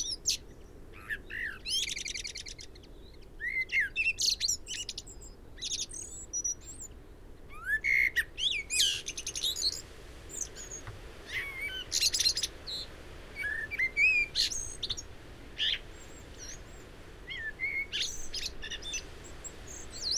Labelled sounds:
Common Blackbird (Turdus merula)
- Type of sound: song